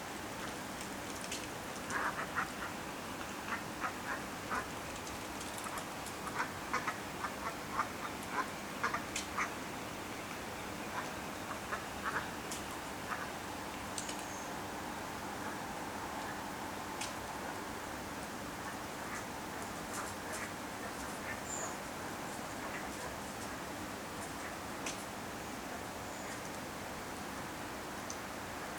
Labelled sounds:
Brant Goose (Branta bernicla)
- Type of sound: nocturnal flight call
- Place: Dunkerque, Nord, Hauts-de-France, France
- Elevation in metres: 10
- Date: 2020-11-04 22:56